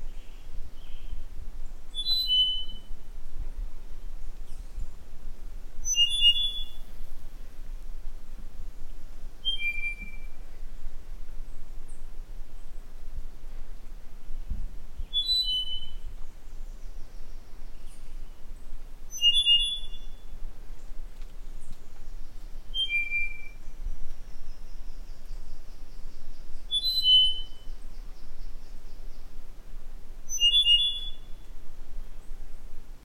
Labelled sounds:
Black-faced Solitaire (Myadestes melanops)
- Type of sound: song